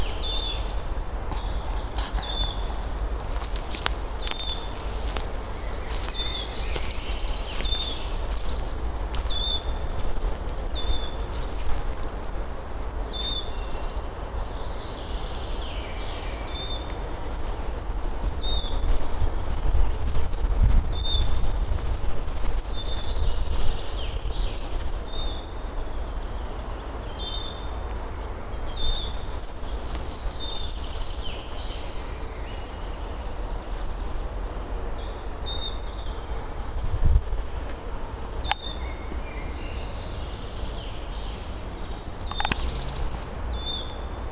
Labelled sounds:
Wood Warbler (Phylloscopus sibilatrix)
- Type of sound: call
- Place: Verkių seniūnija (near Vilnius), Vilniaus miesto savivaldybė, Vilnius County, Lithuania
- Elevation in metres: 140
- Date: 2014-06-15 16:21
- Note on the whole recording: Bosque de coniferas, con otras especies mezcladas, particularmente en el sotobosque. Vi unos 2 individuos, mas alla del filo de esta colina, pasando la servidumbre de la linea de alta tension